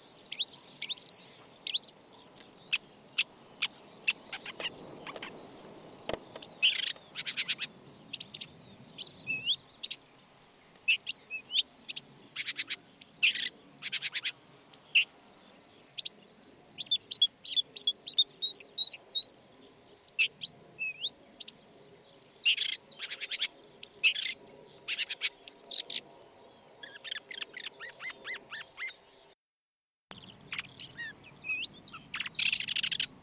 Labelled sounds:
Red-backed Shrike (Lanius collurio)